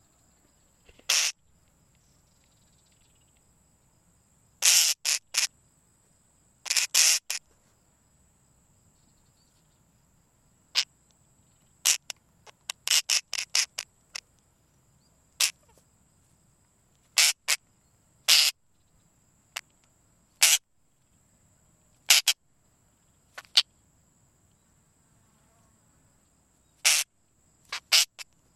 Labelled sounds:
Lesser Grey Shrike (Lanius minor)
- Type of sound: alarm call
- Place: Batumi, Adjara, Georgia
- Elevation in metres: 200
- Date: 2015-08-29 10:00